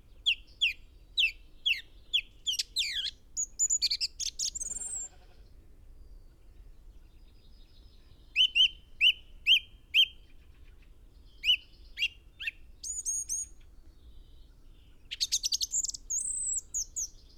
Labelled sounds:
Song Thrush (Turdus philomelos)
- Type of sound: song